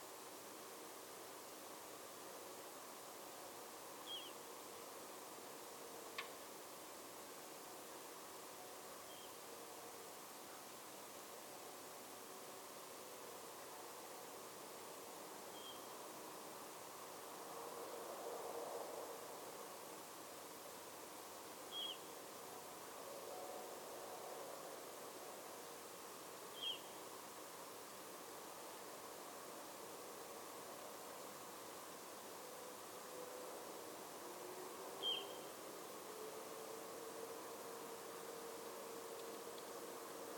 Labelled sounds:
Little Ringed Plover (Charadrius dubius)
- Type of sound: flight call, nocturnal flight call
- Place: Chesterton, Cambridge, United Kingdom
- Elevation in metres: 10
- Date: 2019-05-15 01:46